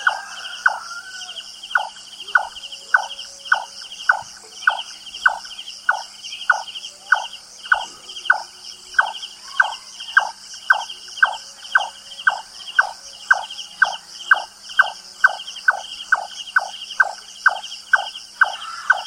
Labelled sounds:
Large-tailed Nightjar (Caprimulgus macrurus)
- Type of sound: song